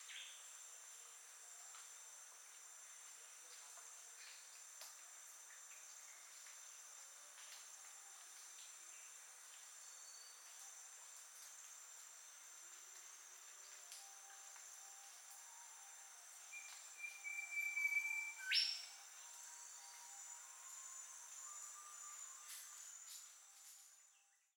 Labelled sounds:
Mangrove Whistler (Pachycephala cinerea)
- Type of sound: song